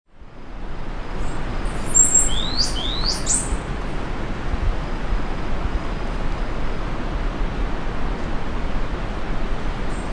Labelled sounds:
Slate-colored Seedeater (Sporophila schistacea)
- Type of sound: song
- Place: Road above Pozuzo, PN Yanachaga-Chemillen, Pasco, Peru
- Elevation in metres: 1300
- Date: 2010-07-21 10:20